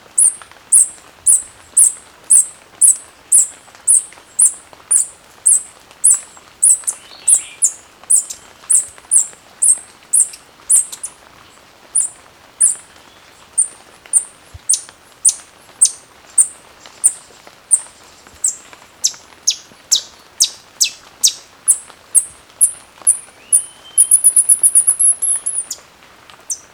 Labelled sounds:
Common Bush Tanager (Chlorospingus flavopectus)
- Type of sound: song